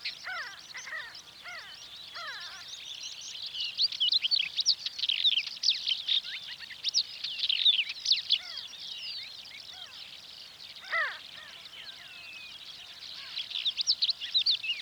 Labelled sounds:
Pin-tailed Sandgrouse (Pterocles alchata)
- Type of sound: flight call